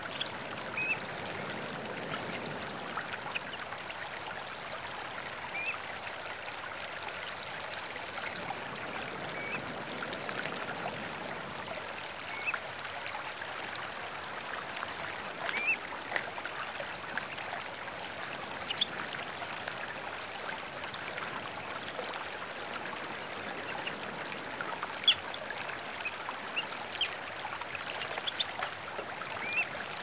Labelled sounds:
Common Ringed Plover (Charadrius hiaticula)
- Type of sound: call
- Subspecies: psammodromus
- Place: Hotellneset, Longyearbyen, Norway
- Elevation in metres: 5
- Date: 2012-08-12 14:00
- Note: H4n Internal mics